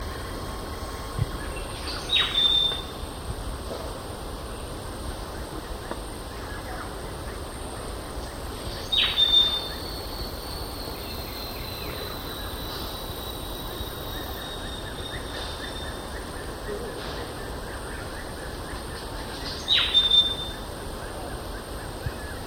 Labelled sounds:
White-bellied Thicket Fantail (Rhipidura leucothorax)
- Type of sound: song
- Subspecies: leucothorax
- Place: Waropen Atas, Papua, Indonesia
- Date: 2007-05-01 15:56